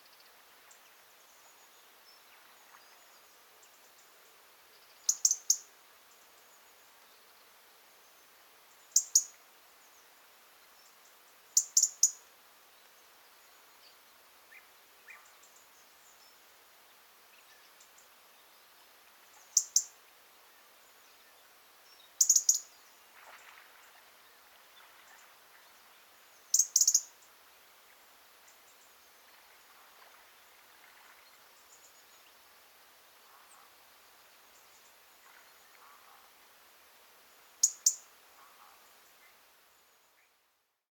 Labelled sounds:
European Robin (Erithacus rubecula)
- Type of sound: call